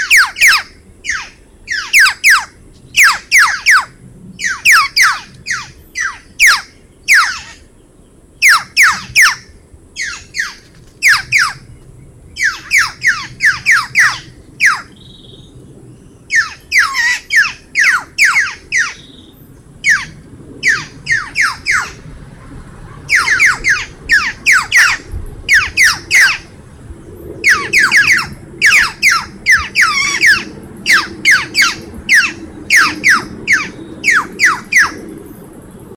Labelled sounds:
Black-chested Jay (Cyanocorax affinis)
- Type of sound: call